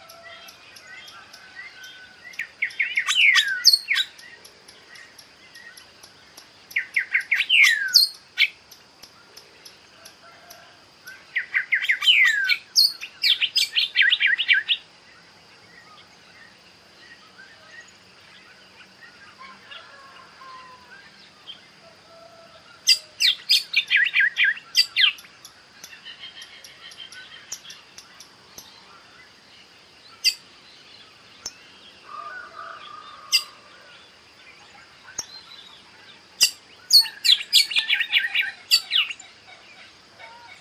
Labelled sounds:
Blue-grey Saltator (Saltator coerulescens)